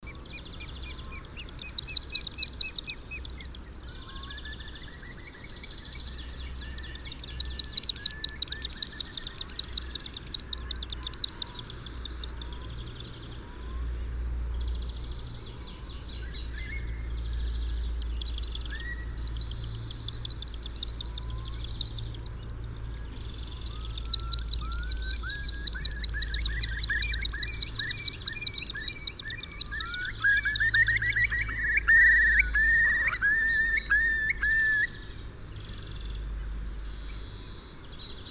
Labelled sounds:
Common Sandpiper (Actitis hypoleucos)
- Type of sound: call, flight call, song
- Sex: female, male
- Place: Dervaig, Argyll and Bute, Scotland, United Kingdom
- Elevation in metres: 0
- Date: 2008-04-22 06:23
- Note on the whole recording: Common sandpiper soundscape ... parabolic ... pair of redshank in cop 03.05